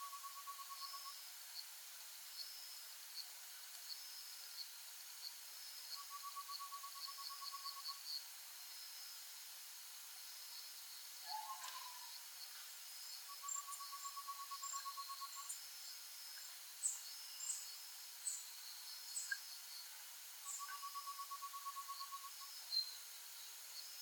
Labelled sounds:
Amazonian Pygmy Owl (Glaucidium hardyi)
- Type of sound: song